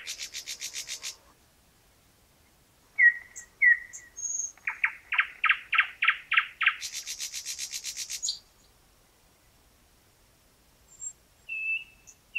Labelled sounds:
Thrush Nightingale (Luscinia luscinia)
- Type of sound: song